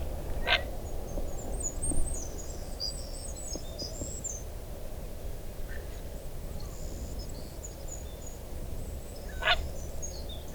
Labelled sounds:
Great Blue Heron (Ardea herodias)
- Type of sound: call, flight call
- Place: Ahome, Sinaloa, Mexico
- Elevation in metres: 20
- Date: 2020-03-16 08:00
- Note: Micrófono parabólico MA1Len 13 en Grabadora Tascam DR-40x